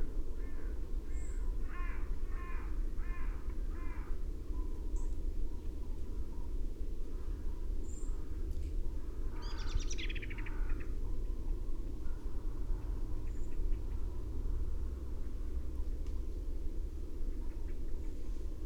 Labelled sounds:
Carrion Crow (Corvus corone)
- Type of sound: call